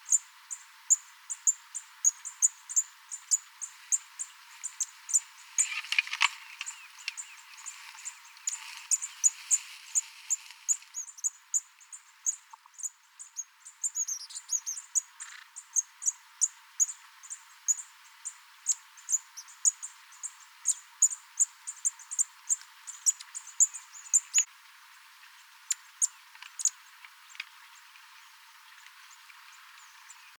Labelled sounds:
Green-crowned Plovercrest (Stephanoxis lalandi)
- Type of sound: lekking